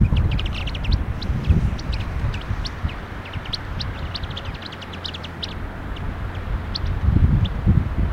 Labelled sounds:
Rufous-banded Miner (Geositta rufipennis)
- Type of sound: call
- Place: Sierra Baguales, Ultima Esperanza, Región de Magallanes y de la Antártica Chilena, Chile
- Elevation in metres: 240
- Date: 2017-04-06 12:27